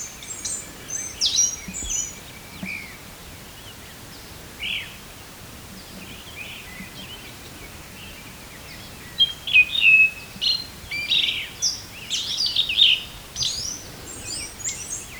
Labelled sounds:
Andean Slaty Thrush (Turdus nigriceps)
- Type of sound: song